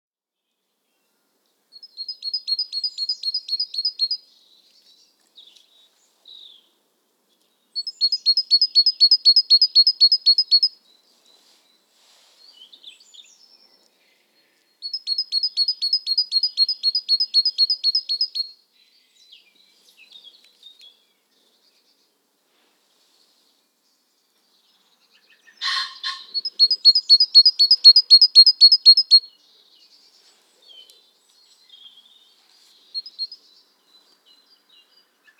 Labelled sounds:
Great Tit (Parus major)
- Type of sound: song
- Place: Tiptree, Essex, England, United Kingdom
- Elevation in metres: 30
- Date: 2018-04-05 17:00